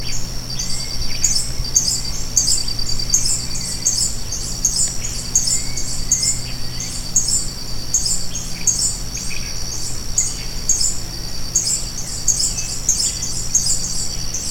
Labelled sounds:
Purple-crowned Plovercrest (Stephanoxis loddigesii)
- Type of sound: song
- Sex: male
- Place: Vale da Ferradura, Canela, Rio Grande do Sul state, Brazil
- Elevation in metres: 700
- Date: 2009-01-15 10:00